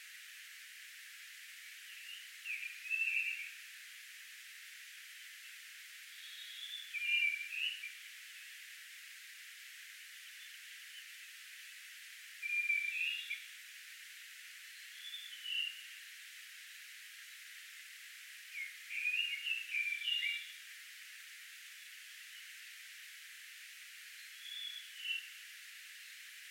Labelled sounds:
Mistle Thrush (Turdus viscivorus)
- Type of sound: song